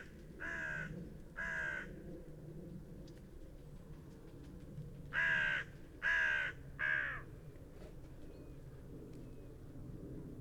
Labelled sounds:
Carrion Crow (Corvus corone)